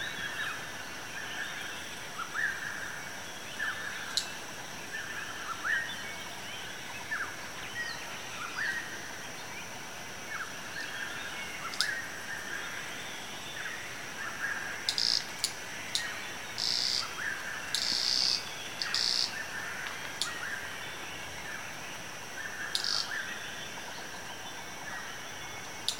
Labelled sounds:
Grey-sided Scimitar Babbler (Erythrogenys swinhoei)
- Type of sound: song